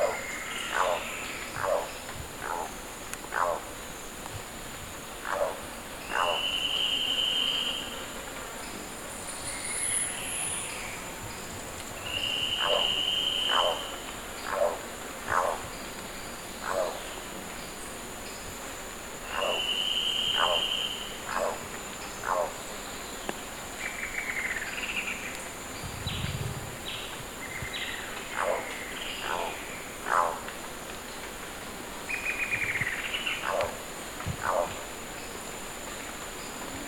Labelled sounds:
Gould's Toucanet (Selenidera gouldii)
- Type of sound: song